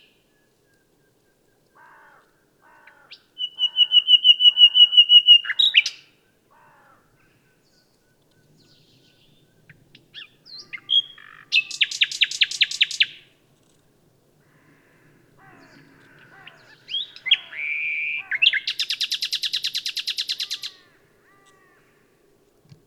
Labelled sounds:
Common Nightingale (Luscinia megarhynchos)
- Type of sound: song